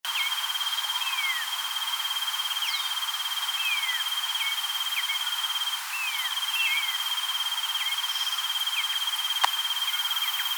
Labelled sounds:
Waller's Starling (Onychognathus walleri)
- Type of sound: call
- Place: Uzunguni camp, Mafwemiro forest southern end, Mpwapwa, Dodoma Region, Tanzania
- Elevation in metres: 1913
- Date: 2019-06-18 18:25